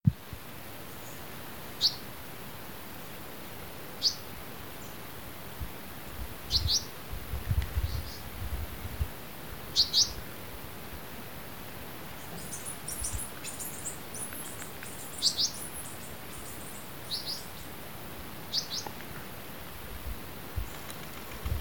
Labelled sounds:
Pale-footed Swallow (Orochelidon flavipes)
- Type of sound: flight call, song
- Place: Finca Cortaderal, Santa Rosa de Cabal, Risaralda, Colombia
- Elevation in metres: 3100
- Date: 2019-07-06 08:20